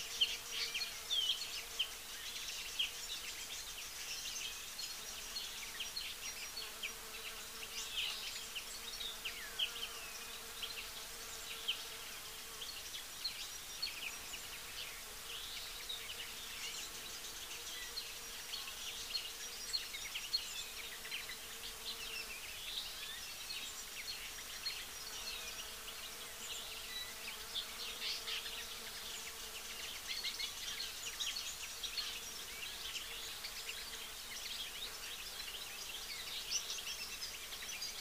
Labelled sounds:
Common Linnet (Linaria cannabina)